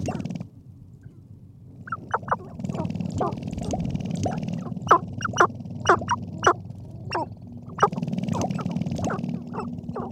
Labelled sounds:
Sharp-tailed Grouse (Tympanuchus phasianellus)
- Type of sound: song